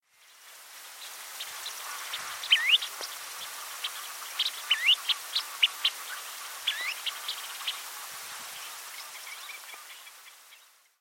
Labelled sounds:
Kittlitz's Plover (Charadrius pecuarius)
- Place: Karoo Gariep Nature Reserve, Hanover, Northern Cape, South Africa
- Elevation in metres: 1300
- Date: 2020-10-16 08:26
- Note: Three calls from a group at a dam